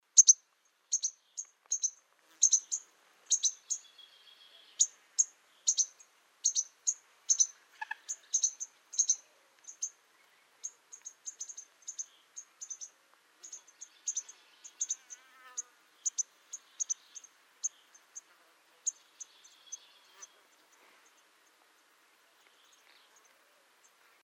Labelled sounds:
Lucy's Warbler (Leiothlypis luciae)
- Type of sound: call
- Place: San Bernardino National Wildlife Refuge, Cochise County, Arizona, United States
- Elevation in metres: 1100
- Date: 2015-05-25 10:42
- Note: family group moving off quickly through mesquite scrub, call of juveniles